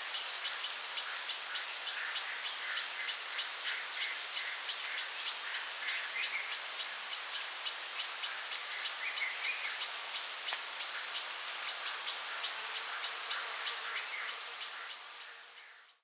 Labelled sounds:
Mrs. Gould's Sunbird (Aethopyga gouldiae)
- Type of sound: call